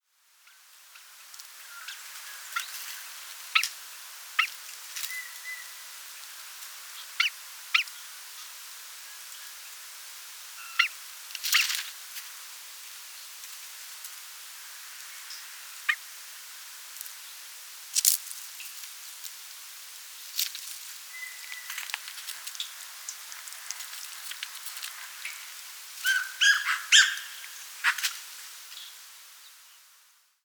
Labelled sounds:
Siberian Jay (Perisoreus infaustus)
- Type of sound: call
- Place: Sør-Fron, Oppland, Norway
- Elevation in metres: 800
- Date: 2016-03-23 07:00